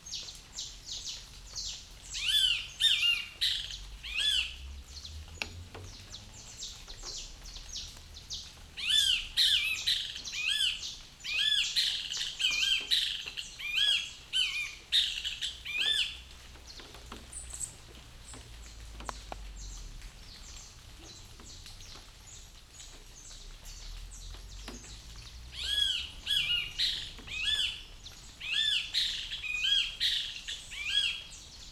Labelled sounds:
Great Kiskadee (Pitangus sulphuratus)
- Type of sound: song